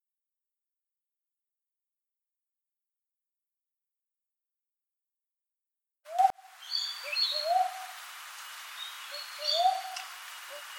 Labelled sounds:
Brown Cuckoo-Dove (Macropygia phasianella)
- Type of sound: song
- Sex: male, uncertain
- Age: adult
- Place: Finch Hatton Gorge (near Finch Hatton), Mackay Regional, Queensland, Australia
- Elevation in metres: 200
- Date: 2019-12-19 06:00
- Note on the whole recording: Modification: high pass filter below 1000hz. Amplified to -6db. Noise reduction applied. Birds remained out of view high in the canopy and some were also heard low down in the undergrowth. Occasional glimpses were had when birds moved, most likely male? birds as faint but noticeable dark streaking was visible on upper breasts and napes were pale. 6 second silence at beginning and at the end